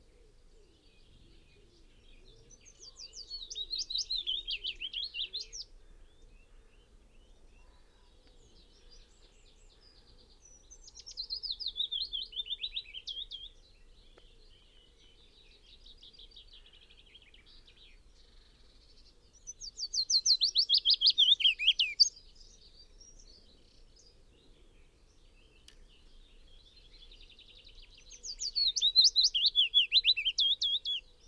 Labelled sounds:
Willow Warbler (Phylloscopus trochilus)
- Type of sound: song
- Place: Ryedale District (near Helperthorpe), North Yorkshire, England, United Kingdom
- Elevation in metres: 80
- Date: 2014-04-29 05:45